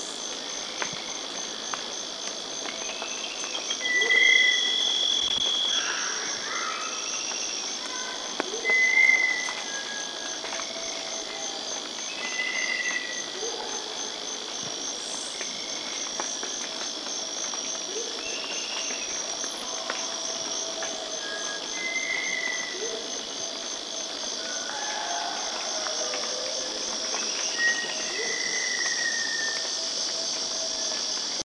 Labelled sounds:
Little Tinamou (Crypturellus soui)
- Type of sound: song